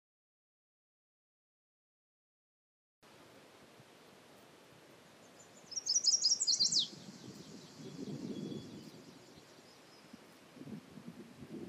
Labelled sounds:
Chestnut-sided Warbler (Setophaga pensylvanica)
- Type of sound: song
- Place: Carroll (near Frewsburg), Chautauqua County, New York, United States
- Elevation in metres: 400
- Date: 2020-06-06 07:00